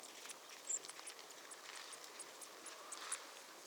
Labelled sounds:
Eyebrowed Thrush (Turdus obscurus)
- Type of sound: flight call, taking off, secondary modulations
- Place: Ögiy, Ulziit, Arkhangai, Mongolia
- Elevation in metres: 1300
- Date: 2022-09-09 08:00